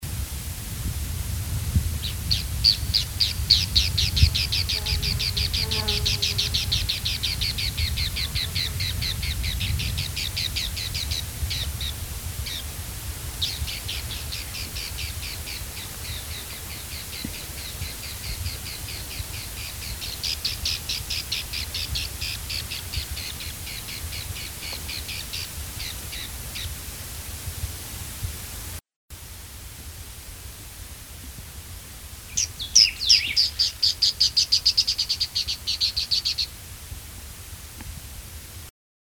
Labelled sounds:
Rusty-vented Canastero (Asthenes dorbignyi)
- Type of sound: chatter
- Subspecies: dorbignyi
- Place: Salta: Los Colorados (3), PN Cardones, Argentina
- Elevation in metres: 2798
- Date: 2019-01-22 10:40
- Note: After pb of dawn song of Asthenes dorbignyi. Darker and shorter-tailed than Pseudasthenes steinbachi (found in the same spot), when on ground then closer to cover, when in bushes and trees foraging further from tips of branches, occupying the most vegetated part of the habitat. Compare chatter of Pseudasthenes steinbachi XC457381